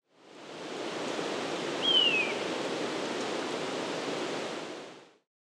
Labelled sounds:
Shining Bronze Cuckoo (Chrysococcyx lucidus)
- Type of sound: call
- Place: Ida Bay, Huon Valley Council, Tasmania, Australia
- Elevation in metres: 40
- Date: 2020-11-18 02:00
- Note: Single-note downslurred whistle. This call-type is often heard at night as in this recording